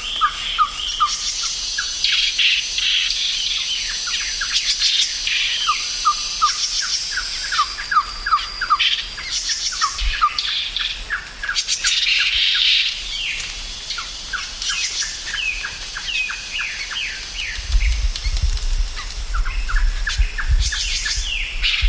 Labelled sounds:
Grey-cheeked Tit-Babbler (Mixornis flavicollis)